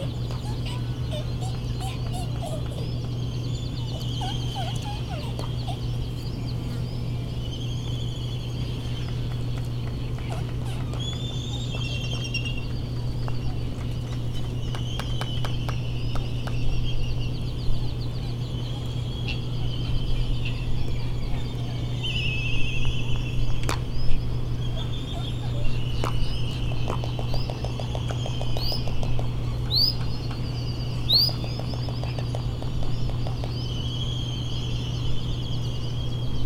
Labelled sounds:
Laysan Albatross (Phoebastria immutabilis)